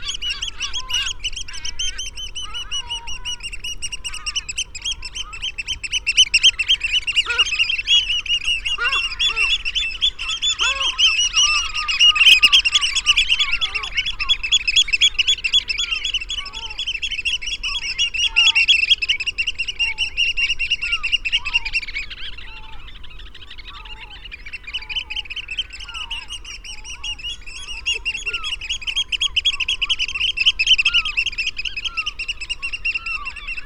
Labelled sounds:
Eurasian Oystercatcher (Haematopus ostralegus)